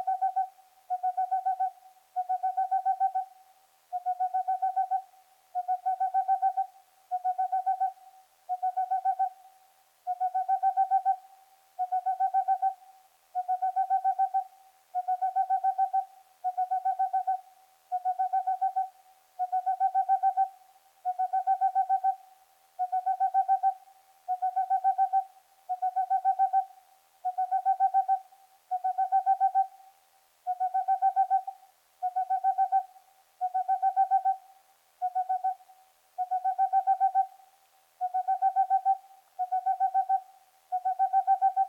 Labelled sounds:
Boreal Owl (Aegolius funereus)
- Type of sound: song